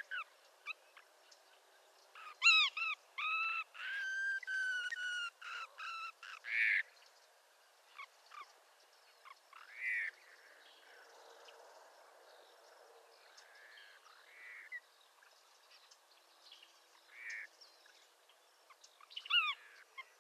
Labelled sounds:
Cassin's Kingbird (Tyrannus vociferans)